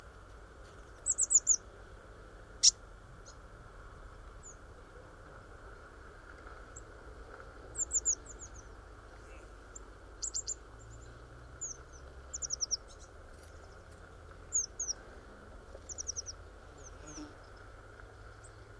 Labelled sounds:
Eurasian Blue Tit (Cyanistes caeruleus)
- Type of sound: call
- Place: Hyères, Var, Provence-Alpes-Côte d'Azur, France
- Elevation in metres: 0
- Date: 2017-11-03 09:30